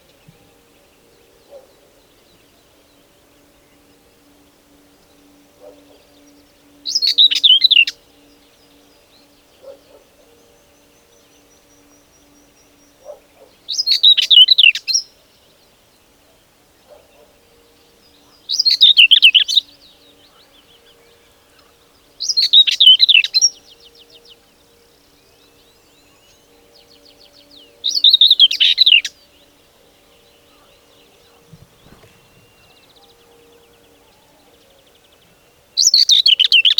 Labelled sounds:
Common Whitethroat (Curruca communis)
- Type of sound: song